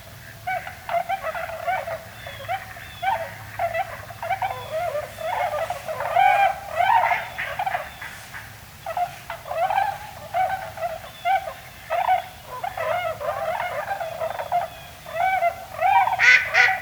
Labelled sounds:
Tundra Swan (Cygnus columbianus)
- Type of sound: call